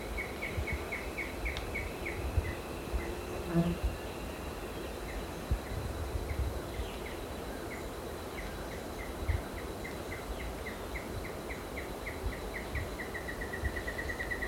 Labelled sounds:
Tyrannine Woodcreeper (Dendrocincla tyrannina)
- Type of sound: song